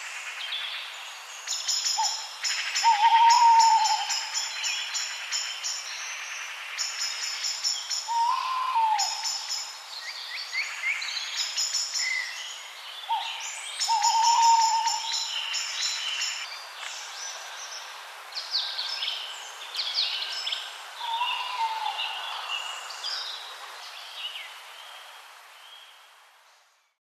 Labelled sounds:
Tawny Owl (Strix aluco)